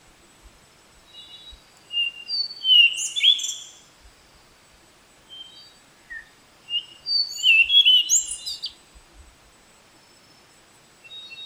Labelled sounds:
Rufous-brown Solitaire (Cichlopsis leucogenys)
- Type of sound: song